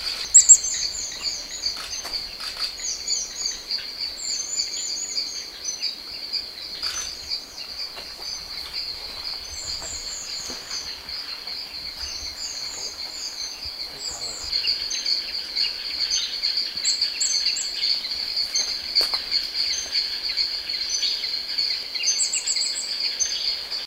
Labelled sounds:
Common Sunbird-Asity (Neodrepanis coruscans)
- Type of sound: song